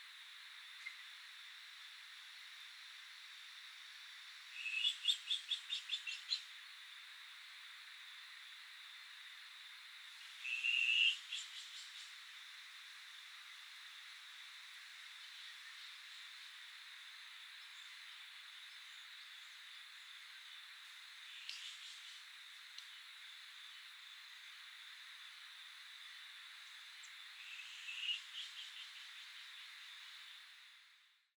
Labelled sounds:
Azure-winged Magpie (Cyanopica cyanus)
- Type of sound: call